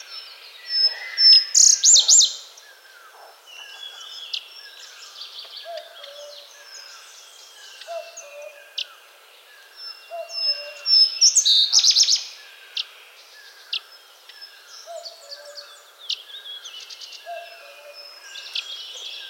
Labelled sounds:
Indian Blue Robin (Larvivora brunnea)